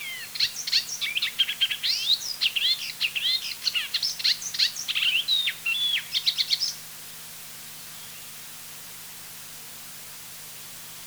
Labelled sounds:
Icterine Warbler (Hippolais icterina)
- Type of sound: song